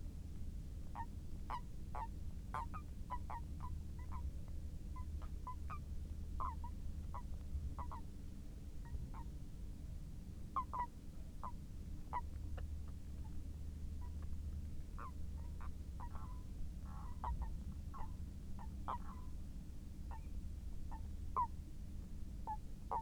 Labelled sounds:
Common Toad (Bufo bufo)
- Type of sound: advertisement call